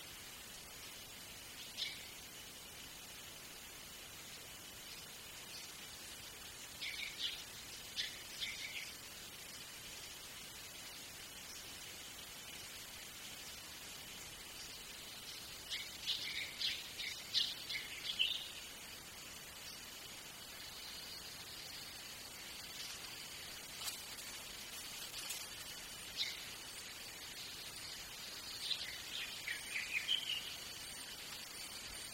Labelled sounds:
Spotted Fantail (Rhipidura perlata)
- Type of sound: song